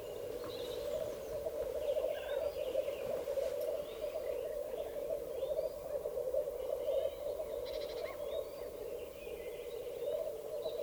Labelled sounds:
Black Grouse (Lyrurus tetrix)
- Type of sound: lekking/play